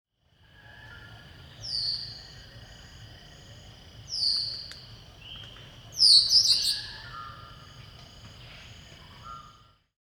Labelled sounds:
Blue Whistling Thrush (Myophonus caeruleus)
- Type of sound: call
- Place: Bardiya National Park, Bardiya, Lumbini Province, Nepal
- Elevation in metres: 170
- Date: 2023-02-26 06:30